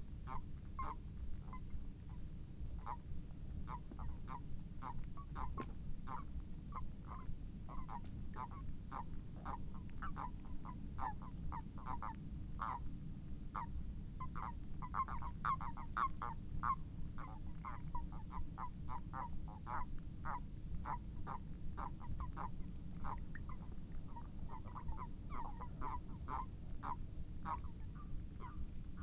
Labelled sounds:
Common Toad (Bufo bufo)
- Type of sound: advertisement call